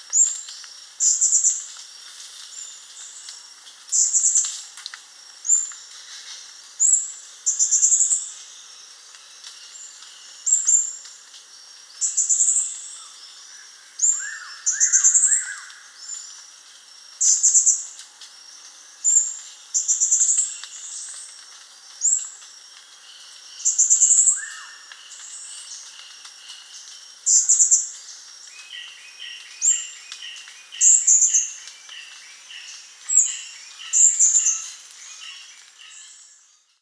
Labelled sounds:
Palawan Flowerpecker (Prionochilus plateni)